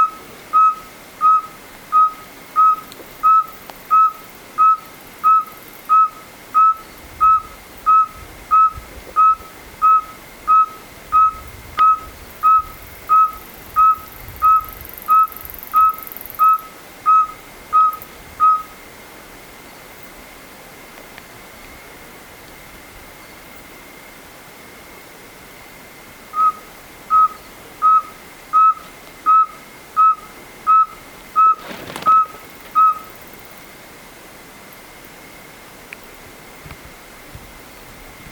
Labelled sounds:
Yungas Pygmy Owl (Glaucidium bolivianum)
- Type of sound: song